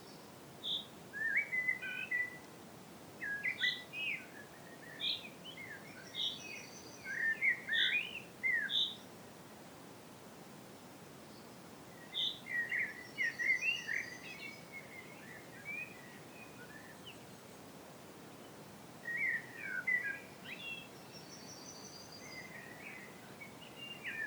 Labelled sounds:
Common Blackbird (Turdus merula)
- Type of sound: song